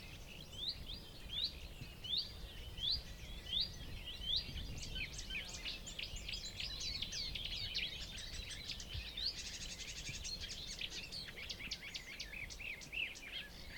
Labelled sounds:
Marsh Warbler (Acrocephalus palustris)
- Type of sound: song